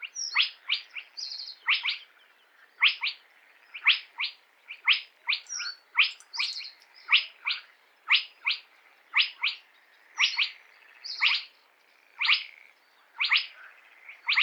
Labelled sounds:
Spotted Crake (Porzana porzana)
- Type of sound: song